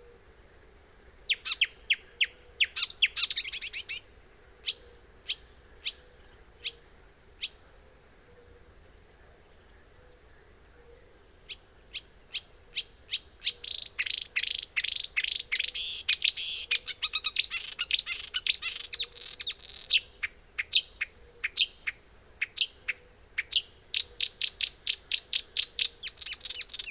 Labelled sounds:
Marsh Warbler (Acrocephalus palustris)
- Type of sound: song